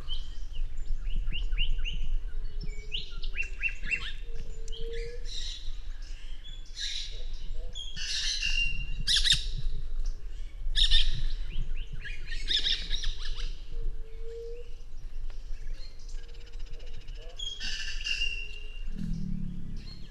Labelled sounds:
Mexican Cacique (Cassiculus melanicterus)